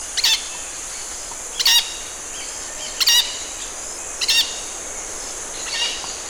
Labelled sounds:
Bronze-winged Parrot (Pionus chalcopterus)
- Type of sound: flight call
- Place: Rio Capaz valley, Merida, Venezuela
- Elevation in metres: 500
- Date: 2000-07-27 16:00
- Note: ID certainty 100%. (Archiv. tape 113 side B track 15 seq. A)